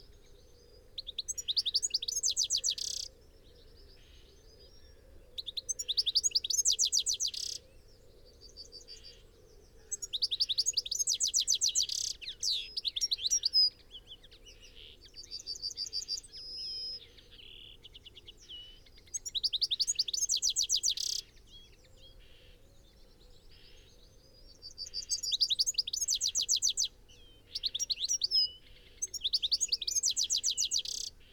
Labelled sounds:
European Goldfinch (Carduelis carduelis)